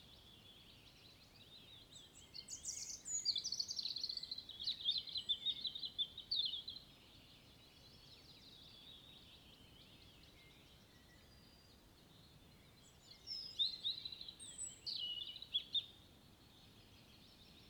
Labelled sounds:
European Robin (Erithacus rubecula)
- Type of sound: song